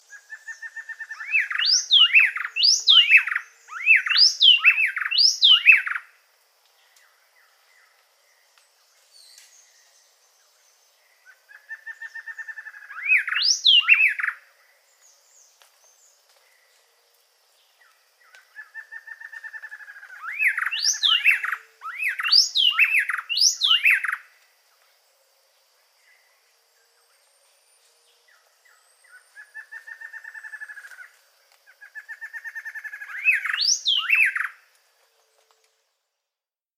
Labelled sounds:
Moustached Wren (Pheugopedius genibarbis)
- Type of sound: song
- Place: Reserva Ecológica de Guapi Açu (REGUA), RJ, Brazil
- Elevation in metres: 30
- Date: 2015-09-27 08:30